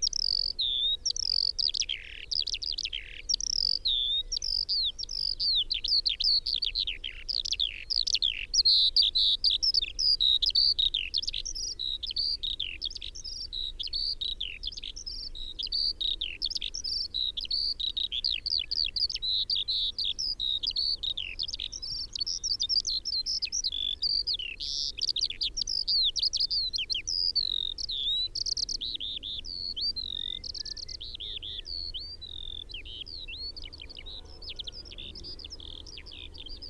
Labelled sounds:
Eurasian Skylark (Alauda arvensis)
- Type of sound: song